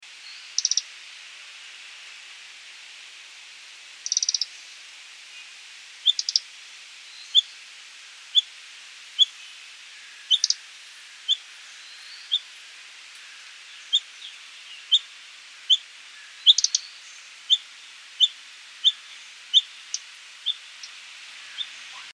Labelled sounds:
Kashmir Flycatcher (Ficedula subrubra)
- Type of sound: call
- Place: Victoria Park, Nuwara Eliya, Central Province, Sri Lanka
- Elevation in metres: 1900
- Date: 2014-12-18